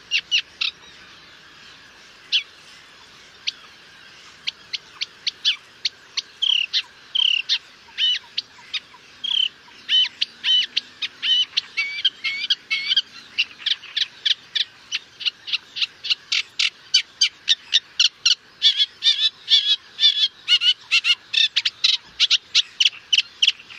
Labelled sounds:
African Reed Warbler (Acrocephalus baeticatus)
- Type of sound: song